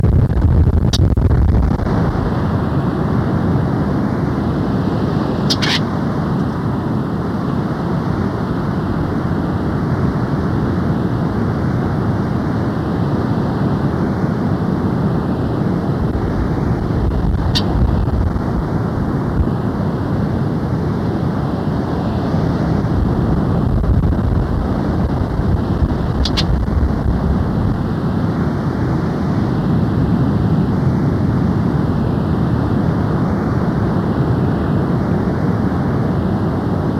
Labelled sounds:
Bokikokiko (Acrocephalus aequinoctialis)
- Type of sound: song
- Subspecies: aequinoctialis
- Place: near Cassidy International Airport, Kiritimati, Kiribati
- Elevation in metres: 8